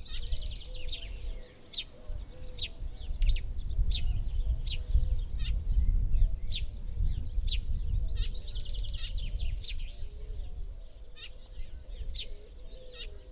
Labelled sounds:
Eurasian Tree Sparrow (Passer montanus)
- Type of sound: call